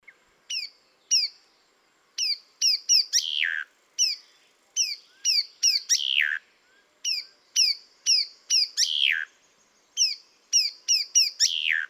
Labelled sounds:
Rattling Cisticola (Cisticola chiniana)
- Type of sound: song
- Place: Gwabi River Lodge, Chirundu, Southern Province, Zambia
- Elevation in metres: 400
- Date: 2021-12-23